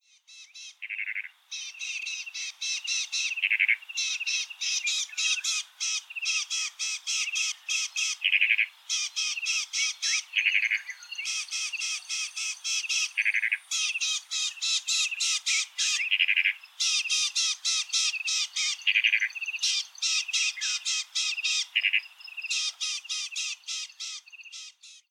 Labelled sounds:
Rattling Cisticola (Cisticola chiniana)
- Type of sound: call
- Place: City of Matlosana, Southern DC, North West, South Africa
- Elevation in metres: 1400
- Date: 2019-11-28 06:30